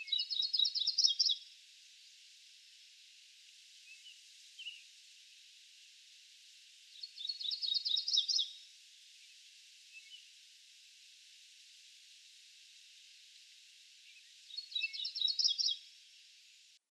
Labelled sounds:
MacGillivray's Warbler (Geothlypis tolmiei)
- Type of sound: song